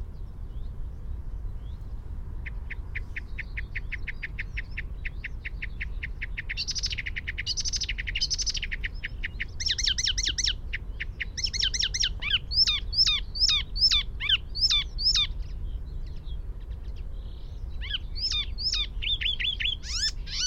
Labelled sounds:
Icterine Warbler (Hippolais icterina)
- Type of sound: song